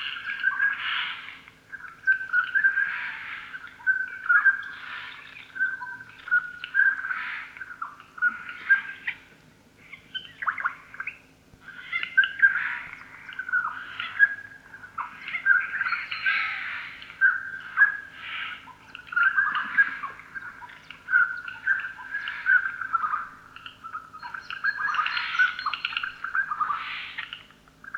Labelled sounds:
Eurasian Jay (Garrulus glandarius)
- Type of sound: song